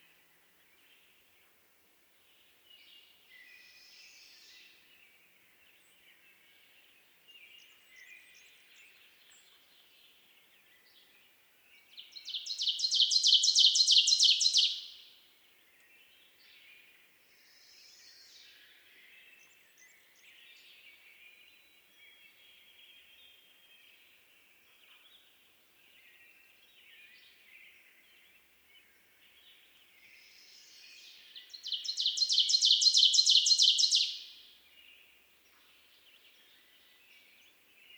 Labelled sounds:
Ovenbird (Seiurus aurocapilla)
- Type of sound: song